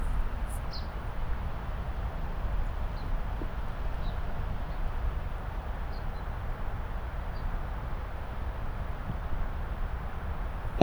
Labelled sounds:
Richard's Pipit (Anthus richardi)
- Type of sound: call
- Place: Trento, Provincia di Trento, Trentino-Alto Adige, Italy
- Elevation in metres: 220
- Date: 2016-10-14 13:21